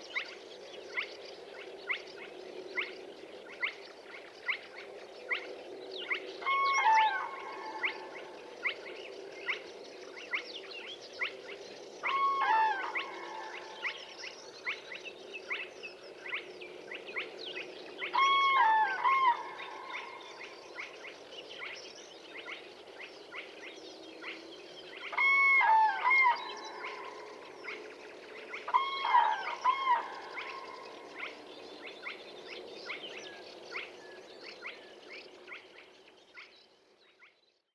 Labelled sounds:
Common Crane (Grus grus)